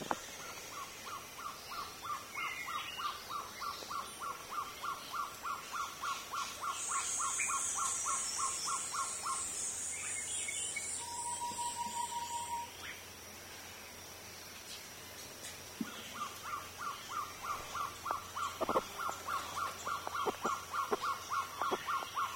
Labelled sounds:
Gartered Trogon (Trogon caligatus)
- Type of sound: song